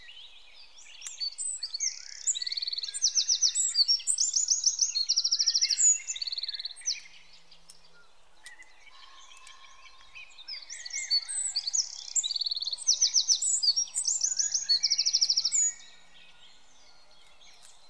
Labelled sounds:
Eurasian Wren (Troglodytes troglodytes)
- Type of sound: song
- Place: Gmina Jeziorzany (near Blizocin), Lubartów County, Lublin Voivodeship, Poland
- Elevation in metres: 130
- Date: 2022-04-21 7:10
- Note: automatic record SM4 (bank of a swamp)